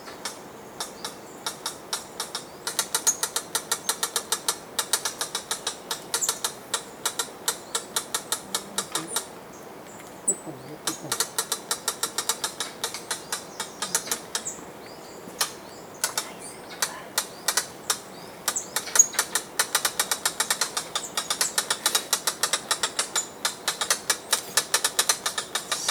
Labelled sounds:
Toucan Barbet (Semnornis ramphastinus)
- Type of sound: alarm call, call
- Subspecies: ramphastinus
- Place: Paz de las Aves, Pichincha, Ecuador
- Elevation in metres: 1800
- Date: 2012-03-18 8:28
- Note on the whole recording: calls of an agitated bird at a feeding station, waiting for his banana